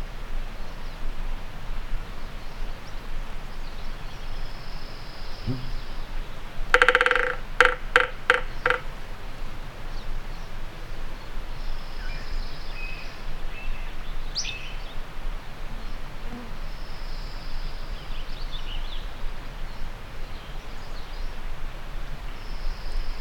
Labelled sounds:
Williamson's Sapsucker (Sphyrapicus thyroideus)
- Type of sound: drumming